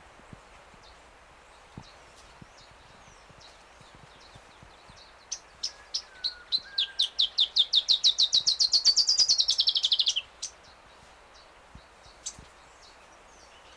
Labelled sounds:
Black-crested Warbler (Myiothlypis nigrocristata)